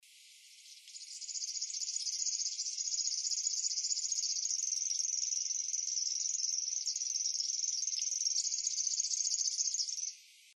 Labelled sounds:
River Warbler (Locustella fluviatilis)
- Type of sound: song
- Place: Pałecznica, Lubartów, Poland
- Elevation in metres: 154
- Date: 2011-06-06
- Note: River Warbler strongly recalled River and Grasshopper Warblers songs. This individual was seen good enough to allow the surly identification as River Warbler according to the distinctive features of this species